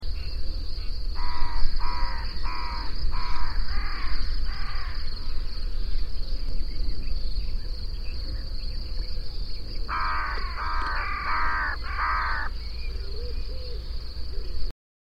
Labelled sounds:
Carrion Crow (Corvus corone)
- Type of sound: call
- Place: Évosges, Ain, Auvergne-Rhône-Alpes, France
- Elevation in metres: 850
- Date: 2019-05-31 08:30
- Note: En vol